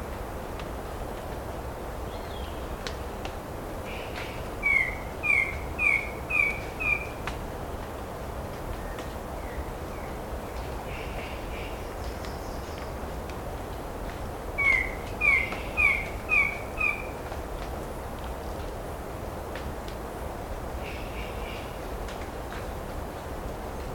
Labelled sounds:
Uniform Antshrike (Thamnophilus unicolor)